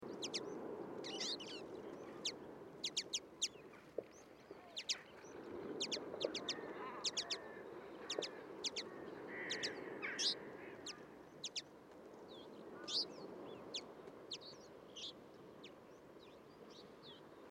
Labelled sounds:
Twite (Linaria flavirostris)
- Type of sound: call
- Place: Suffolk Coastal District (near Dunwich), Suffolk, England, United Kingdom
- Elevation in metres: 0
- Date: 2016-10-30 10:00